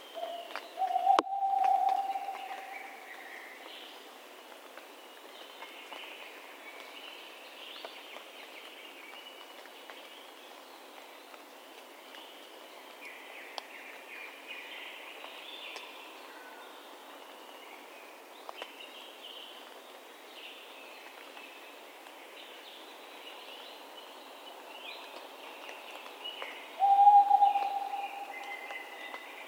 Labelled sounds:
Tawny Owl (Strix aluco)
- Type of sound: song